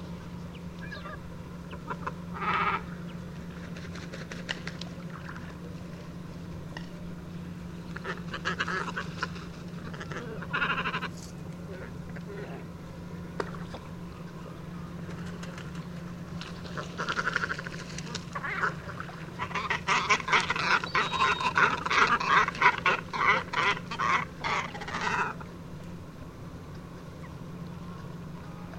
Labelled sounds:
Great Cormorant (Phalacrocorax carbo)
- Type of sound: call